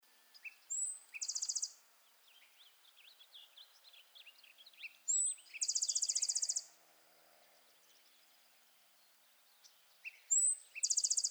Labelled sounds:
Rufous-winged Sparrow (Peucaea carpalis)
- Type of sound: song
- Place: Guadalupe Canyon, Peloncillo Mountains, Cochise County, Arizona, United States
- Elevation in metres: 1200
- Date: 2011-08-07 06:51